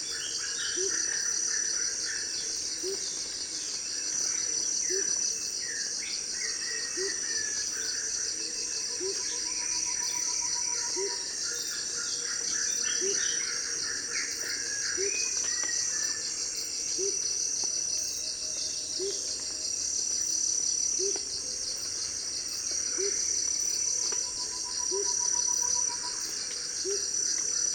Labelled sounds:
Blue-headed Crested Flycatcher (Trochocercus nitens)
- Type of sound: song